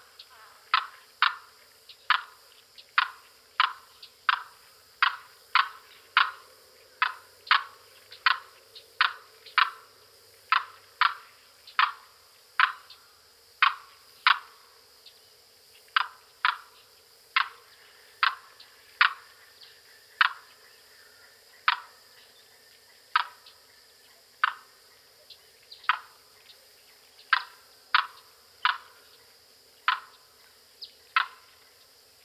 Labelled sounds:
Limpkin (Aramus guarauna)
- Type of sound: call